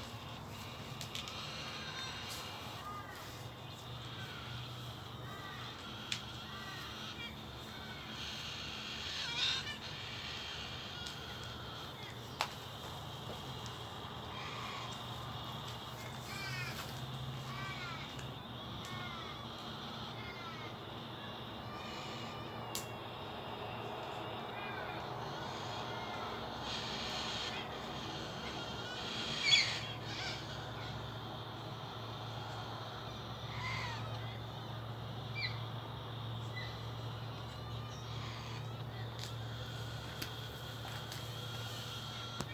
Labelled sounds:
Little Corella (Cacatua sanguinea)
- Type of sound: call